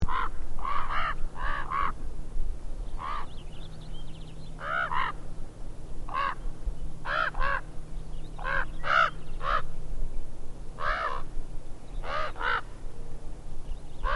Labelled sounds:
Northern Raven (Corvus corax)
- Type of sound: call
- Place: United States Austin city cemetery, Lander Cty, Nevada, United States
- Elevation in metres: 1950
- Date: 2012-06-16 05:08